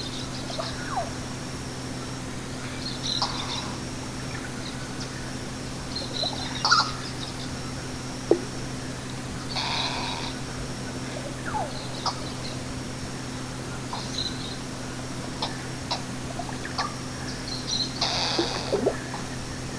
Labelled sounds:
Greater Ani (Crotophaga major)